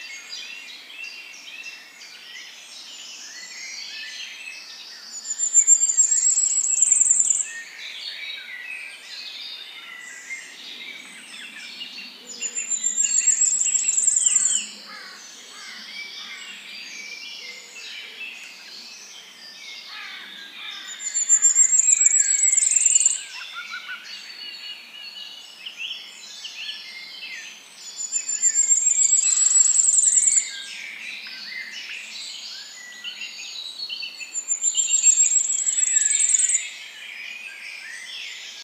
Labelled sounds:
Common Firecrest (Regulus ignicapilla)
- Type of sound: song